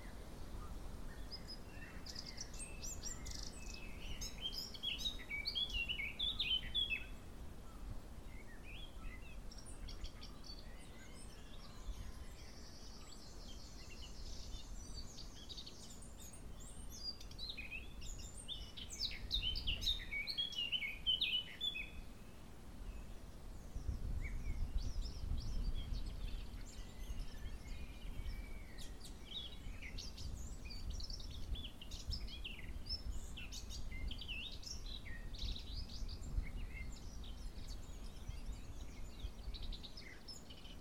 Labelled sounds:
Eurasian Blackcap (Sylvia atricapilla)
- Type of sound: song